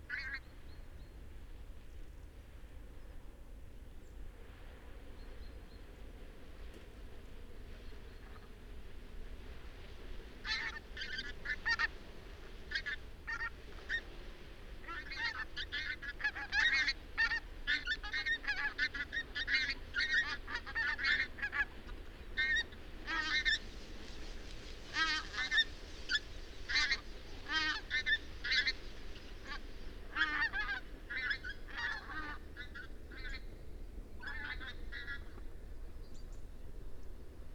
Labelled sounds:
Pink-footed Goose (Anser brachyrhynchus)